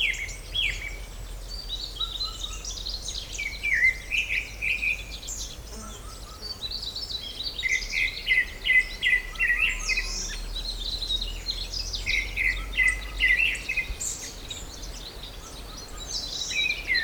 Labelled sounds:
Grey-backed Thrush (Turdus hortulorum)
- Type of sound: song
- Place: Khasanskiy rayon, Primorskiy kray, Russian Federation
- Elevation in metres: 130
- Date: 2016-05-18 10:00